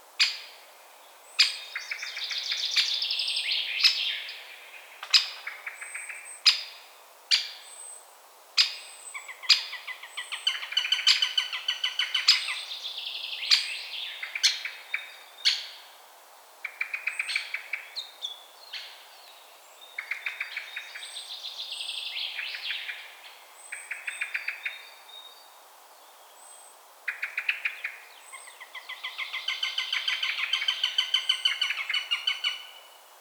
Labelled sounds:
Eurasian Sparrowhawk (Accipiter nisus)
- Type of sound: alarm call